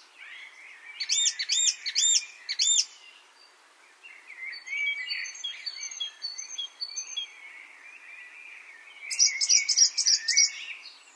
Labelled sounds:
Icterine Warbler (Hippolais icterina)
- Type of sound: song